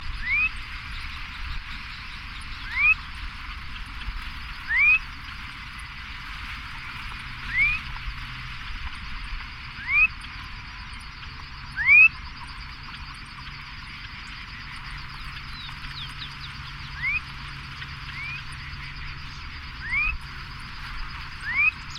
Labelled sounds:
Black-and-white Monjita (Heteroxolmis dominicana)
- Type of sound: alarm call
- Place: Água Doce, Santa Catarina, Brazil
- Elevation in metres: 1200
- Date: 2013-12-13 08:00